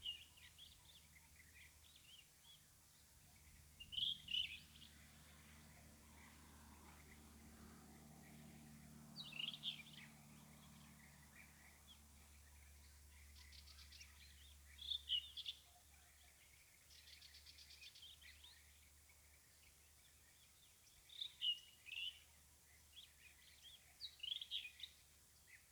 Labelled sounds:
Rufous-tailed Scrub Robin (Cercotrichas galactotes)
- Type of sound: song